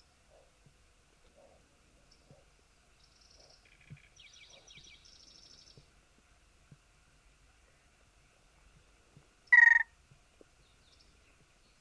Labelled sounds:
Swinhoe's Rail (Coturnicops exquisitus)
- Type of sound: song